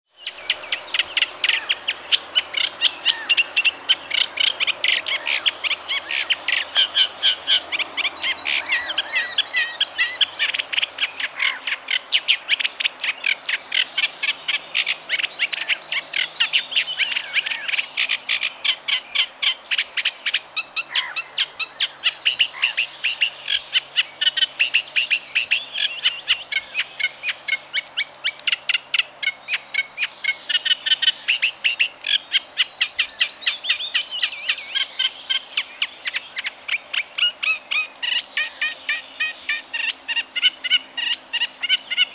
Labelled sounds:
Eurasian Reed Warbler (Acrocephalus scirpaceus)
- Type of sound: song
- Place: Hanikka, Espoo, Uusimaa, Finland
- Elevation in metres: 0
- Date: 2014-06-01 07:30
- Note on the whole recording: Bird singing in reeds. Recorded with Sennheiser ME66/K6 mic & Olympus LS-11